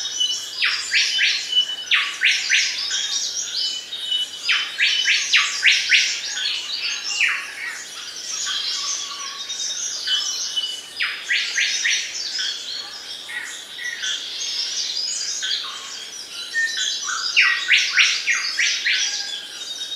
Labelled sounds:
Hooded Whistler (Pachycephala implicata)
- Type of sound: song